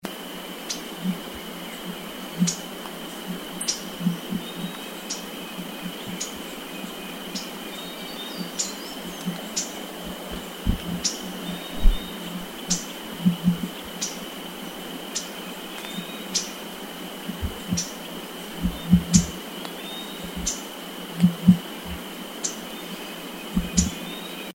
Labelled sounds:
Black-goggled Tanager (Trichothraupis melanops)
- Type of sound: call
- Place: FLONA da Ipanema, Ipero, Brazil
- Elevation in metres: 550
- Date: 2011-05-18 08:00